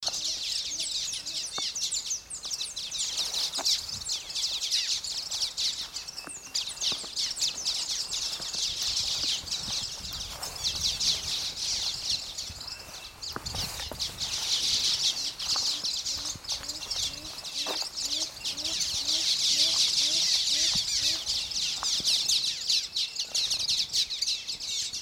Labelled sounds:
Common Waxbill (Estrilda astrild)
- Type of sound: flight call
- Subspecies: jagoensis
- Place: Bom Successo, Sao Tome
- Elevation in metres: 1200
- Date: 2016-07-31 05:54